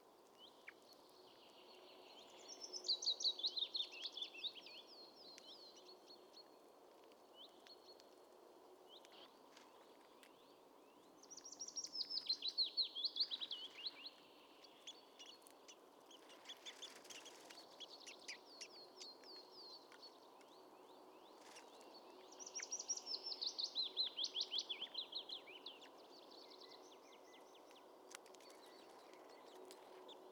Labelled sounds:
Parrot Crossbill (Loxia pytyopsittacus)
- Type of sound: call